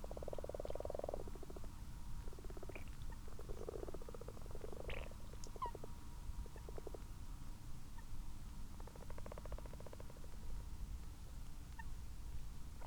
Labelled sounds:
Common Frog (Rana temporaria)
- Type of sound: advertisement call